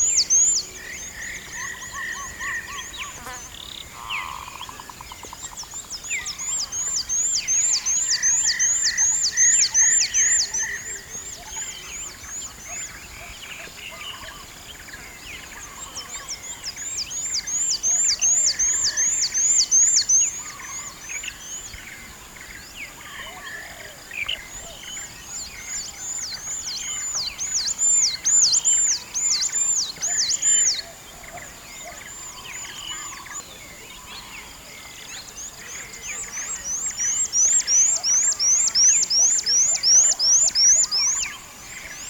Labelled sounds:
Indochinese Bush Lark (Mirafra erythrocephala)
- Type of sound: song